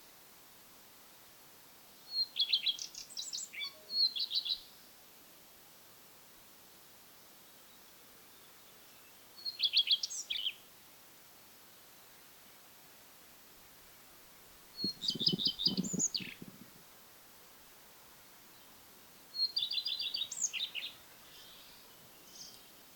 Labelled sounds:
Common Redstart (Phoenicurus phoenicurus)
- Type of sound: song
- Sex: male
- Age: adult
- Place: Viborg, Viborg Municipality, Central Denmark Region, Denmark
- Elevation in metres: 40
- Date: 2020-05-14 09:54